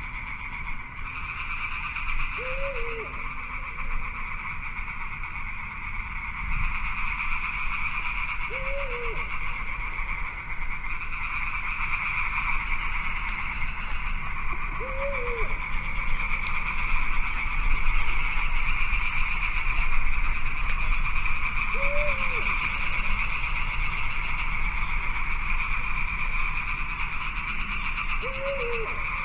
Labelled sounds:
Eurasian Eagle-Owl (Bubo bubo)
- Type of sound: song